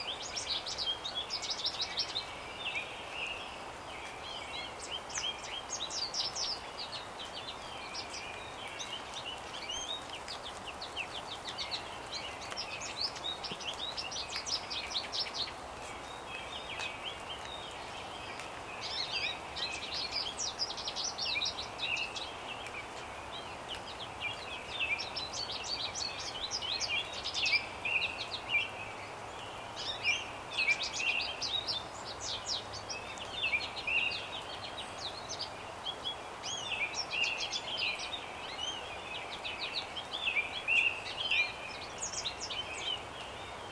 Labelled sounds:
American Goldfinch (Spinus tristis)
- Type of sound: song